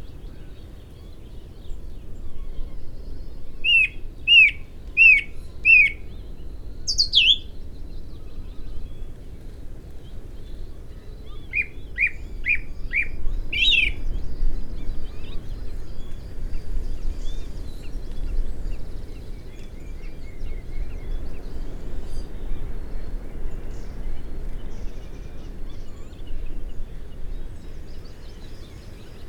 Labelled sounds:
Song Thrush (Turdus philomelos)
- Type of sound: song